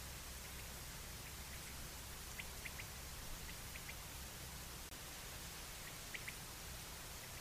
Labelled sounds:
Common Quail (Coturnix coturnix)
- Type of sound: nocturnal flight call
- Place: Pléhédel, Côtes-d'Armor, Bretagne, France
- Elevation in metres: 90
- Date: 2022-06-17 02:30